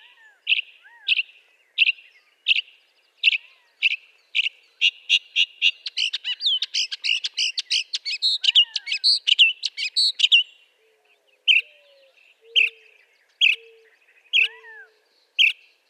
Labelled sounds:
Northern Mockingbird (Mimus polyglottos)
- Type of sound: song